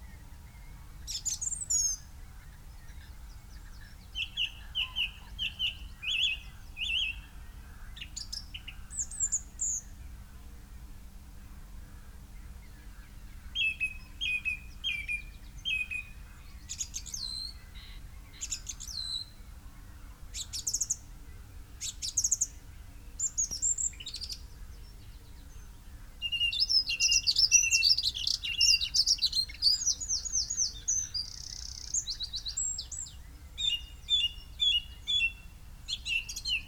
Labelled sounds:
Song Thrush (Turdus philomelos)
- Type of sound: song